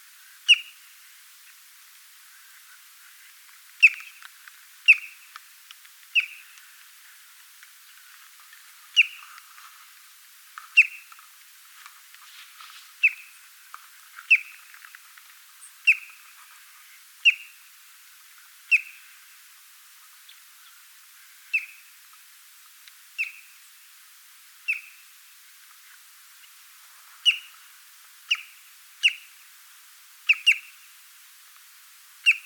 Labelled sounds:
Campo Flicker (Colaptes campestris)
- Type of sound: call